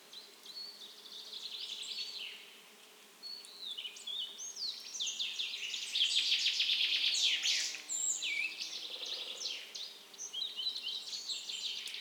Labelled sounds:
Common Chaffinch (Fringilla coelebs)
- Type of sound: song